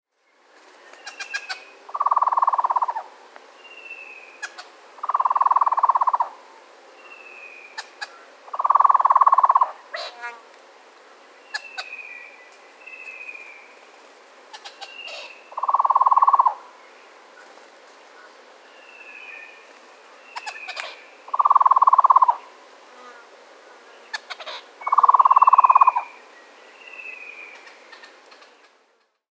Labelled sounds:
Yellow-throated Honeyeater (Nesoptilotis flavicollis)
- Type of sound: call, song
- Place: Lune River, Huon Valley Council, Tasmania, Australia
- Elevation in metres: 50
- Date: 2020-11-17 11:00